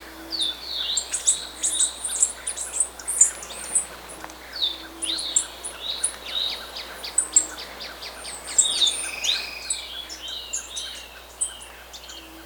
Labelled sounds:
Lacrimose Mountain Tanager (Anisognathus lacrymosus)
- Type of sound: song
- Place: Reserva La Montaña, Alto Quindío, Salento, Quindío, Colombia
- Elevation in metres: 2800
- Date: 2008-08-01 06:05
- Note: OHM035A